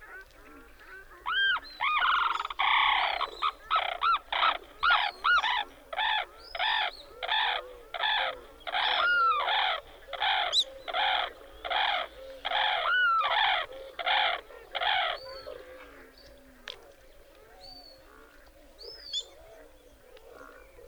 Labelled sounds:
Sarus Crane (Antigone antigone)
- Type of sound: call